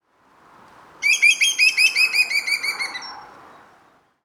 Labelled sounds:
Iberian Green Woodpecker (Picus sharpei)
- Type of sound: call
- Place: Ribeira da Assêca - Ponte São Domingos, Tavira, Faro, Portugal
- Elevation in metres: 10
- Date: 2022-03-20 10:24